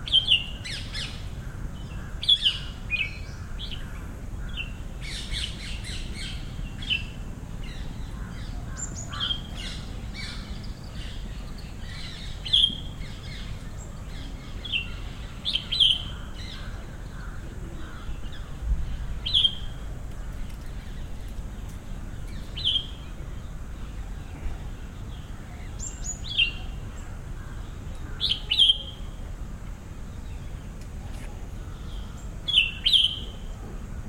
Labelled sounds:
Red-whiskered Bulbul (Pycnonotus jocosus)
- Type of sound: call